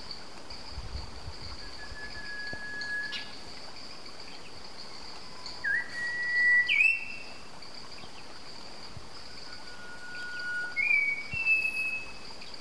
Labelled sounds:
Bougainville Bush Warbler (Horornis haddeni)
- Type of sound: song